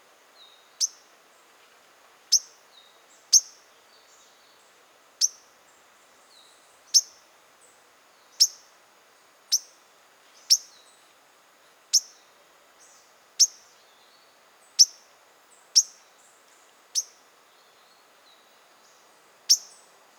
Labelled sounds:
Sulawesi Bush Warbler (Locustella castanea)
- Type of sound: call